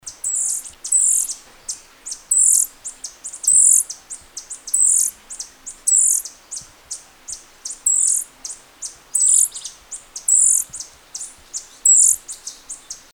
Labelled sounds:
Velvet-purple Coronet (Boissonneaua jardini)
- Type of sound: song?
- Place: Ecuador Mindo Loma, Pichincha, Ecuador
- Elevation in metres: 1800
- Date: 2010-10-18 09:20